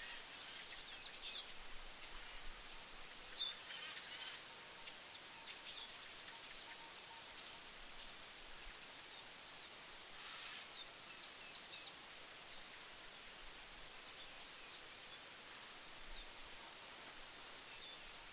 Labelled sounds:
Eurasian Siskin (Spinus spinus)